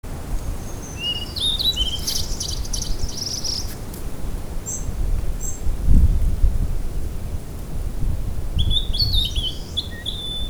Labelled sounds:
Asian Brown Flycatcher (Muscicapa dauurica)
- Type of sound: call
- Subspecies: dauurica
- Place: Mikhaylovskiy rayon, Primorskiy kray, Russian Federation
- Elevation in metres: 260
- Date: 2015-05-02 08:30